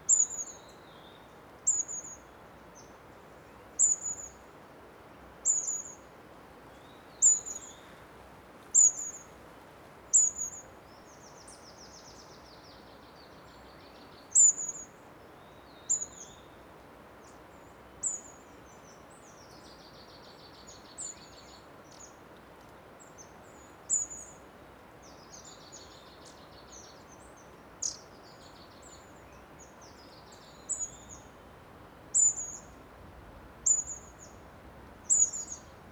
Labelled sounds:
Black-browed Bushtit (Aegithalos bonvaloti)
- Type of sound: call